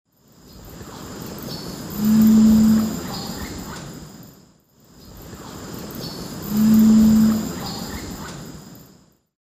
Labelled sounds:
Amazonian Umbrellabird (Cephalopterus ornatus)
- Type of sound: song
- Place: Sucumbíos: 'La Selva Jungle Lodge', n bank Río Napo, Ecuador
- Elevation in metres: 220